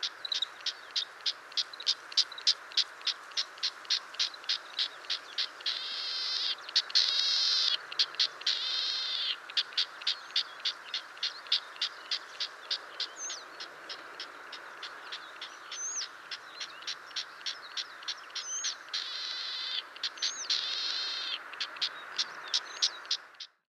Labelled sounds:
Latham's Snipe (Gallinago hardwickii)
- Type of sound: song